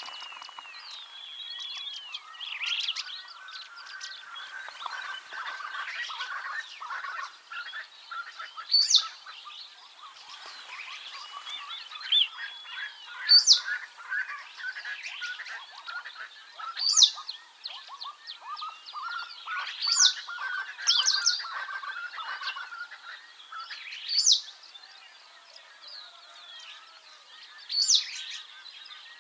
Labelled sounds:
Cape Wagtail (Motacilla capensis)
- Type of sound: call
- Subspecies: capensis
- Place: Aloe Canyons area, Swellendam Local Municipality, Overberg District Municipality, Western Cape, South Africa
- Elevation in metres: 90
- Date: 2019-11-19 05:18